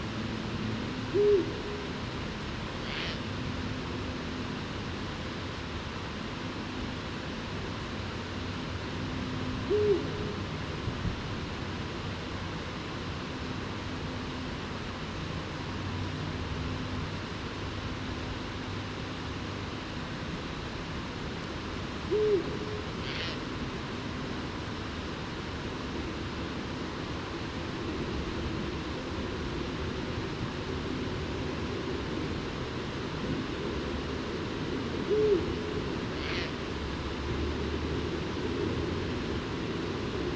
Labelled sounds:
Eurasian Eagle-Owl (Bubo bubo)
- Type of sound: call, song
- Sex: female, male
- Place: Egerkingen, Gäu, Solothurn, Switzerland
- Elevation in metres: 550
- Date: 2018-01-27 18:15